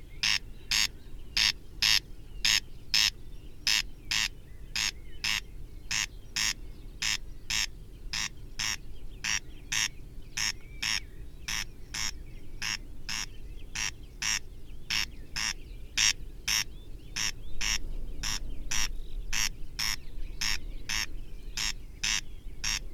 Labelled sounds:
Corn Crake (Crex crex)
- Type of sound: song